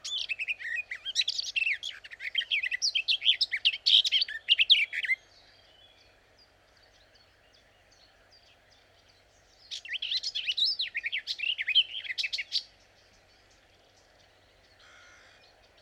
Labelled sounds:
Garden Warbler (Sylvia borin)
- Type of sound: song